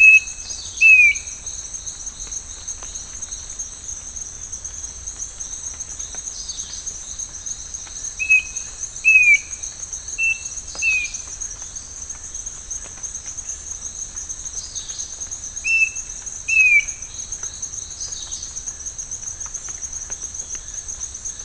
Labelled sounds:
Chestnut-backed Antbird (Poliocrania exsul)
- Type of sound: song